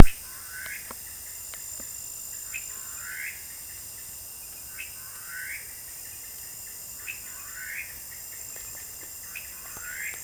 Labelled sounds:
Finsch's Rufous Thrush (Stizorhina finschi)
- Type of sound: masl approx call
- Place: Atewa Forest, Ghana
- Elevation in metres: 600
- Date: 2021-10-29 10:00